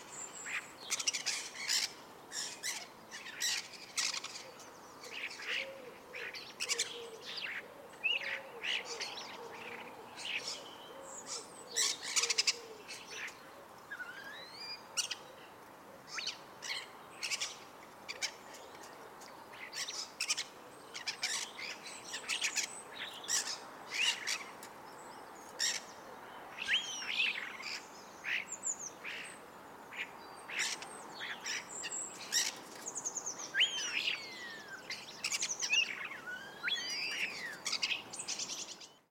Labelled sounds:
Common Starling (Sturnus vulgaris)
- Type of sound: call